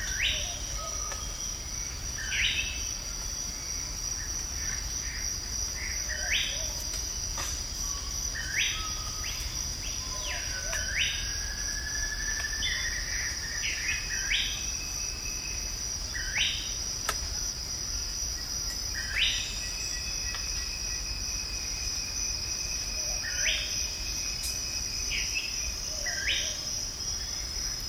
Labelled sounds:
Blue-backed Manakin (Chiroxiphia pareola)
- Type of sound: song